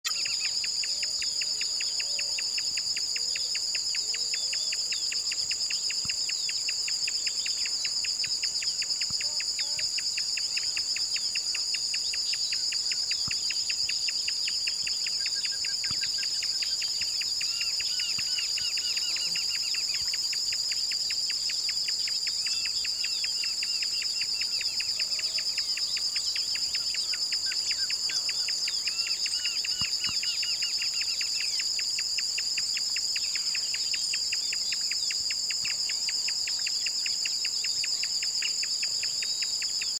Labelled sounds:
Marsh Tapaculo (Scytalopus iraiensis)
- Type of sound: song
- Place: Banhado do Maçarico, Rio Grande, Rio Grande do Sul, Brazil
- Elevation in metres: 8
- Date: 2010-12-28 8:00